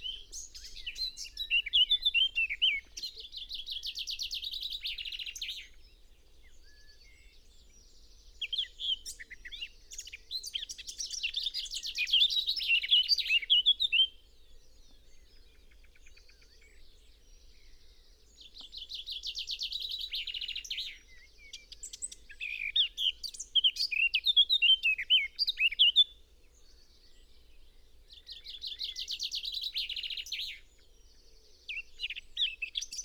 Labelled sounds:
Eurasian Blackcap (Sylvia atricapilla)
- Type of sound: song
- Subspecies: atricapilla
- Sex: male
- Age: adult
- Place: Ryedale District (near Helperthorpe), North Yorkshire, England, United Kingdom
- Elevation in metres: 80
- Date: 2023-05-17 06:30